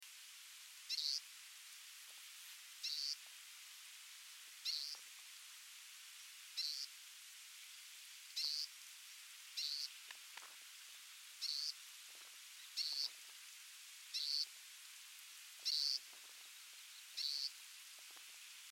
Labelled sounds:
Lesser Redpoll (Acanthis cabaret)
- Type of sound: aberrant, call
- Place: Bielerhöhe, Silvretta, Partenen, Vorarlberg, Austria
- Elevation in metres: 2100
- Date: 2020-08-06 10:00